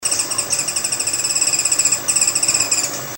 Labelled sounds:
Purple-bibbed Whitetip (Urosticte benjamini)
- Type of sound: call
- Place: Tandayapa Bird Lodge, Tandayapa Valley, Pichincha, Ecuador
- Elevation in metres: 1700
- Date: 2007-01-09 14:30